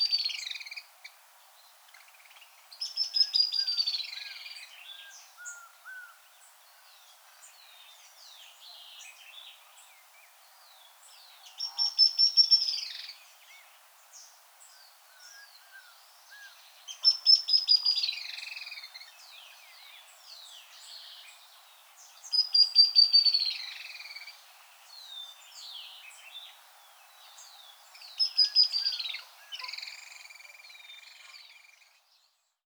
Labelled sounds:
Line-cheeked Spinetail (Cranioleuca antisiensis)
- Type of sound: song